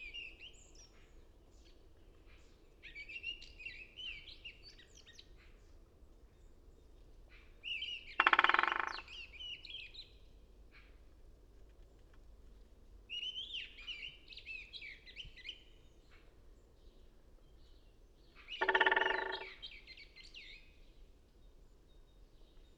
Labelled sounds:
Great Spotted Woodpecker (Dendrocopos major)
- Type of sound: drumming